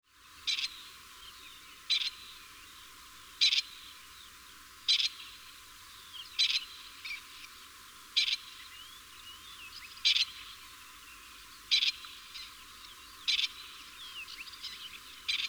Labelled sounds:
Grey Partridge (Perdix perdix)
- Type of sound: song
- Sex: male
- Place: Hornborgasjön, Västra Götalands län, Sweden
- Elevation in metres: 120
- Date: 1966-05-29 00:00